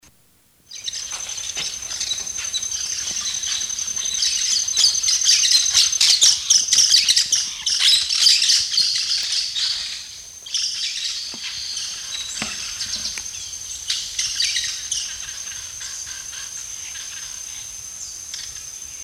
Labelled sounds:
Rose-faced Parrot (Pyrilia pulchra)
- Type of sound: call
- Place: Pichincha: Río Pitsara and ridge 1 km NE Hda Francisco Rodríguez (=Asociación Calvas), Ecuador
- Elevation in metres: 750
- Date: 1994-11-20